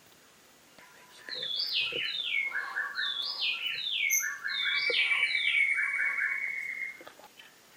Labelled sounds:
Moustached Wren (Pheugopedius genibarbis)
- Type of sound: call, song
- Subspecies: genibarbis
- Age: adult
- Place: Sinop, Cascalheiras - Mato Grosso, Brazil
- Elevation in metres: 340
- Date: 2022-09-18 8:52
- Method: in the hand